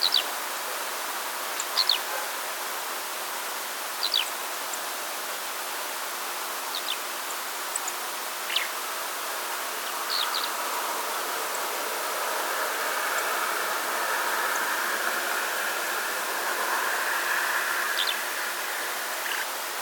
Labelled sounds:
Eurasian Skylark (Alauda arvensis)
- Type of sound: nocturnal flight call